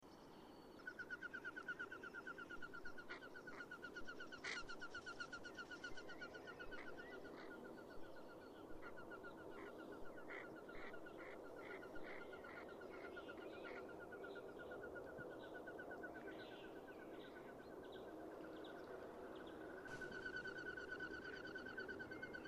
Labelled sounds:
Common Goldeneye (Bucephala clangula)
- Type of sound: call, call and wing sound
- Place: Amperna, Brevik, Västergötland, Sweden
- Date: 2008-03-16